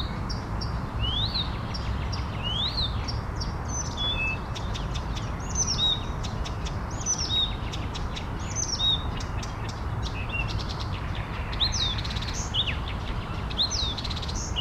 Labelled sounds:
Blyth's Reed Warbler (Acrocephalus dumetorum)
- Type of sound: song